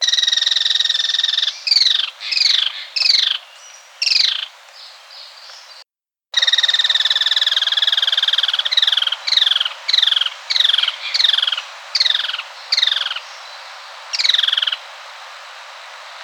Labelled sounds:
Ash-colored Tapaculo (Myornis senilis)
- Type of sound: song
- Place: Cabañas San Isidro, Cosanga, Quijos, Napo, Ecuador
- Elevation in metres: 2100
- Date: 2002-11-19 00:00